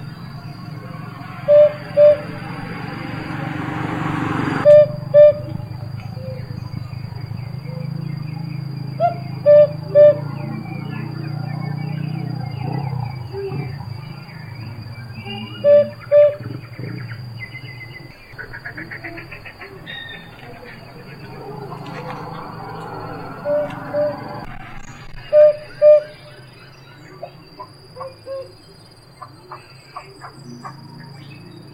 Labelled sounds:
Sunda Cuckoo (Cuculus lepidus)
- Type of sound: song